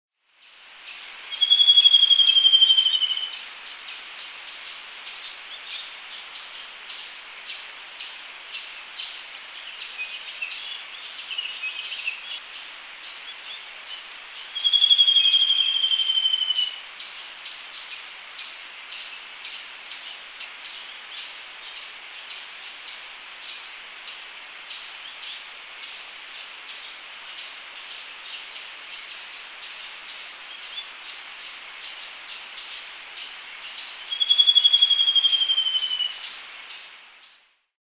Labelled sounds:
Slaty-crowned Antpitta (Grallaricula nana)
- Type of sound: song
- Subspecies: nana
- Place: El Morro - Aricagua road, Merida 1000 -, Venezuela
- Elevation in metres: 2500
- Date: 2000-07-31 08:00